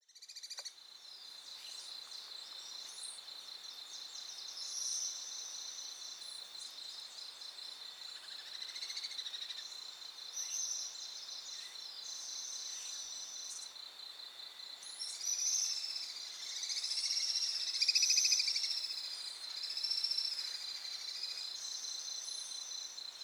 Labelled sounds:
Gold-ringed Tanager (Bangsia aureocincta)
- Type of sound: song
- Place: Alto Galapagos, entre El Cairo y San Jose del Palmar, Valle del Cauca-Chocó, Colombia
- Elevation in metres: 1500
- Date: 2013-05-25 05:30
- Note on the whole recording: One bird singing in dense shrubs near to road. ID accurancy: 100%. Habitat: Second growth forest border. Distance to mic: 30 m. Tascam DR-100MKII. Reference: OHM0984Banaur